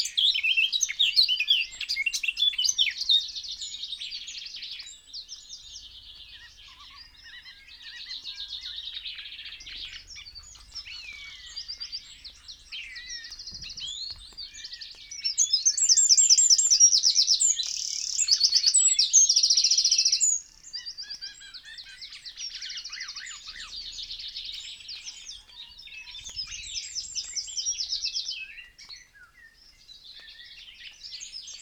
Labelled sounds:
Eurasian Blackcap (Sylvia atricapilla)
- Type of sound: song